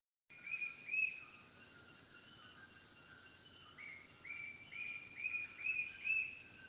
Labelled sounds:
Bright-rumped Attila (Attila spadiceus)
- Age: adult
- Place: Pindo, Ecuador
- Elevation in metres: 312
- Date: 2021-06-14 08:00